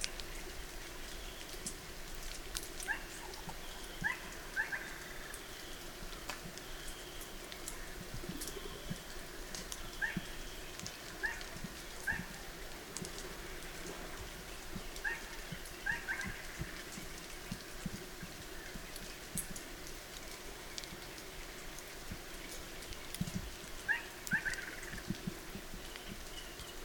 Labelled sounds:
Little Crake (Zapornia parva)
- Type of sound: song